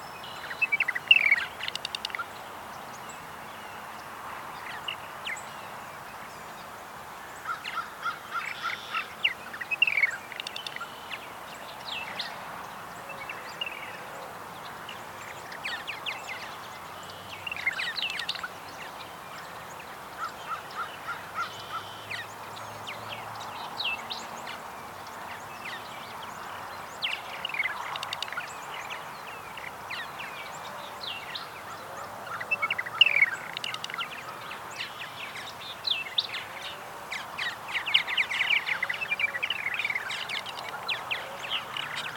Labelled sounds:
Purple Martin (Progne subis)
- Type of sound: song